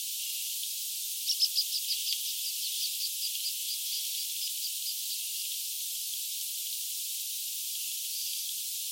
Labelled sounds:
Drakensberg Rockjumper (Chaetops aurantius)
- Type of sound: call
- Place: Barkly East, Drakensberg District, Eastern Cape, South Africa
- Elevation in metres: 2000
- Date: 2016-03-19 12:00
- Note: Birds heard calling in the distance in the very mountainous area leading up to Naude's Nek pass